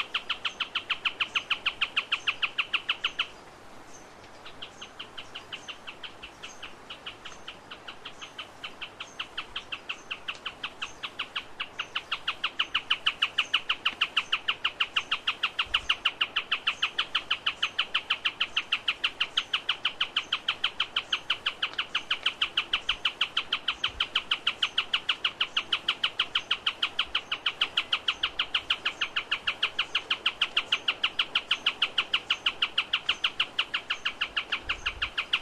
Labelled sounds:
White-crowned Tapaculo (Scytalopus atratus)
- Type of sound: song